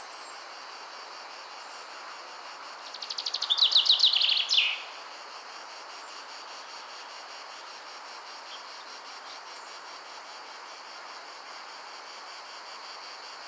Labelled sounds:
Common Chaffinch (Fringilla coelebs)
- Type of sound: song